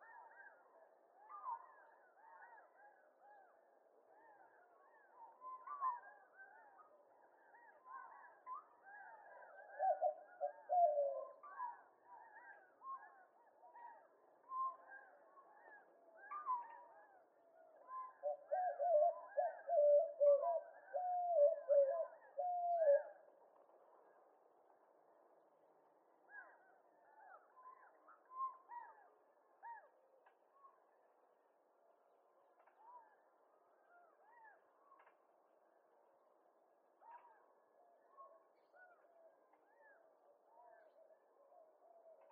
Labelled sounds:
White-winged Dove (Zenaida asiatica)
- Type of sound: song